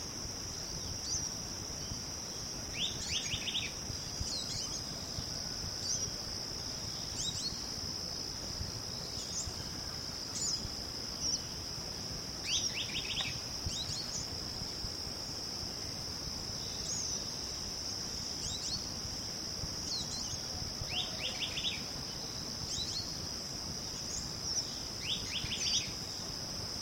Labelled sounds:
Sooty-headed Tyrannulet (Phyllomyias griseiceps)
- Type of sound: song